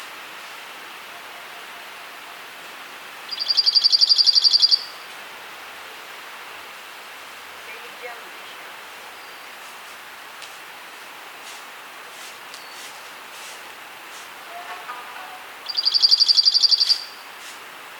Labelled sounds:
Cirl Bunting (Emberiza cirlus)
- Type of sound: song
- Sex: male
- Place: Algajola, Haute-Corse, Corse, France
- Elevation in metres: 20
- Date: 2018-10-06 12:30